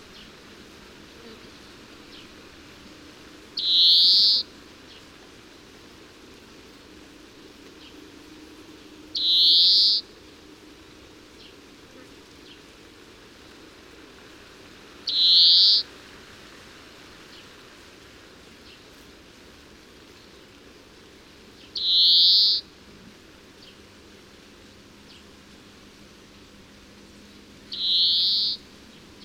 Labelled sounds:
European Greenfinch (Chloris chloris)
- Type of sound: call